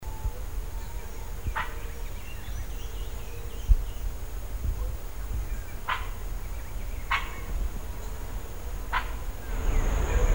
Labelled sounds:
Crested Oropendola (Psarocolius decumanus)
- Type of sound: call
- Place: Reserva Los Besotes_Vereda Los Besotes (Cerro Los Besotes), municipio Valledupar, Cesar, Colombia
- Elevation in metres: 330
- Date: 2001-05-24 10:00